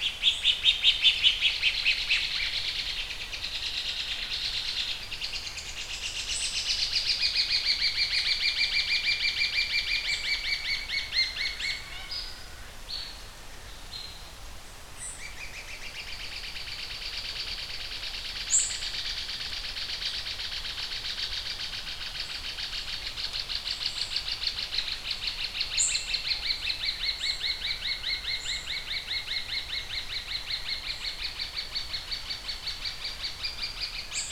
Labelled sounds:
Planalto Woodcreeper (Dendrocolaptes platyrostris)